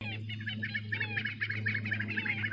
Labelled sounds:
Hildebrandt's Spurfowl (Pternistis hildebrandti)
- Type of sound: call
- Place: Mandegee farm, oloitoktok, Kenya
- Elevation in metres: 1500
- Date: 2020-11-14 18:18
- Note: several heard calling in dry hilly side